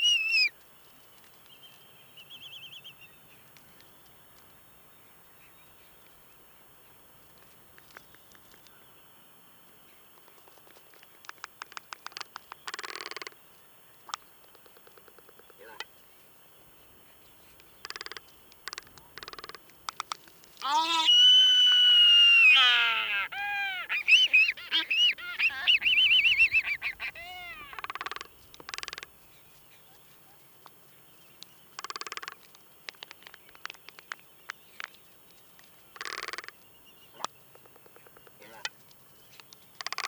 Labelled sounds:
Black-footed Albatross (Phoebastria nigripes)
- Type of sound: call